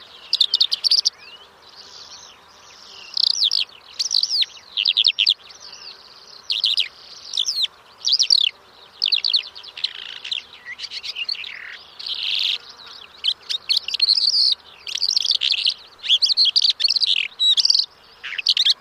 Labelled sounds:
Calandra Lark (Melanocorypha calandra)
- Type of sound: song